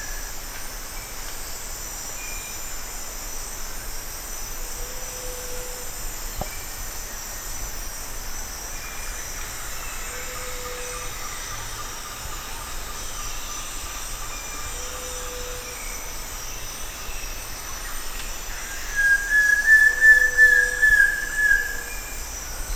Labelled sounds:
Streak-chested Antpitta (Hylopezus perspicillatus)
- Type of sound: song